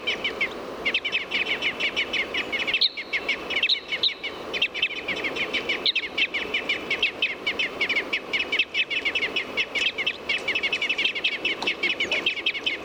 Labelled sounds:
Red Crossbill (Loxia curvirostra)
- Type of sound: alarm call
- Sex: male
- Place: Great Britain (near Hawkshead), Cumbria, England, United Kingdom
- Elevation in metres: 240
- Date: 2021-11-08 08:00
- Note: Excitement calls given by two males in aggressive interaction, including brief aerial fights